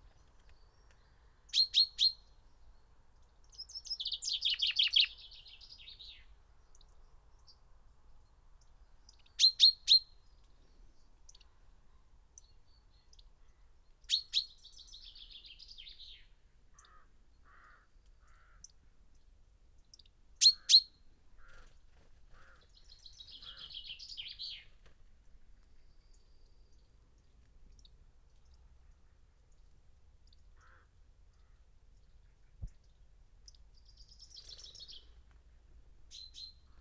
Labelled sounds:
Common Chaffinch (Fringilla coelebs)